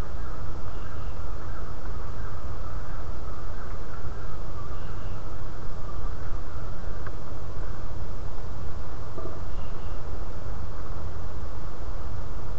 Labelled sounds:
Black Tinamou (Tinamus osgoodi)
- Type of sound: song